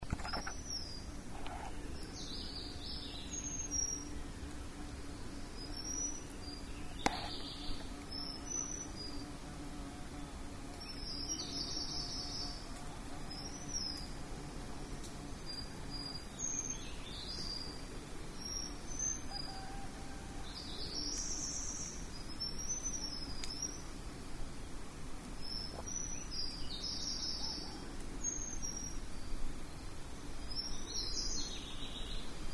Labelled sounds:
Lompobattang Flycatcher (Ficedula bonthaina)
- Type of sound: song
- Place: Sulawesi: nr Molino, Lompobattang Mts, Indonesia
- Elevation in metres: 1080
- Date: 2011-08-27 06:45